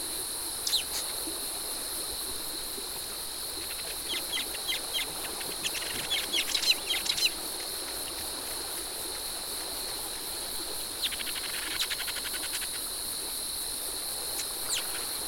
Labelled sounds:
Village Weaver (Ploceus cucullatus)
- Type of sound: call
- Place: Bujumbura (near Katoke), Wilaya ya Rukungiri, Mkoa wa Magharibi, Uganda
- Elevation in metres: 950
- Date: 2005-11-04 18:00